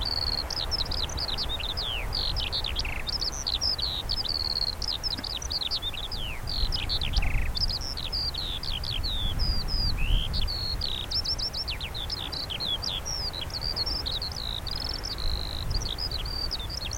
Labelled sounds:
Eurasian Skylark (Alauda arvensis)
- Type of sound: song